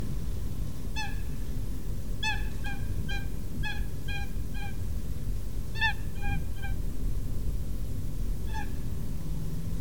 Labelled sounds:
Eurasian Coot (Fulica atra)
- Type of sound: flight call, nocturnal flight call
- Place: Great Britain (near Hunmanby), North Yorkshire, England, United Kingdom
- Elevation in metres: 60
- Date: 2021-03-22 22:35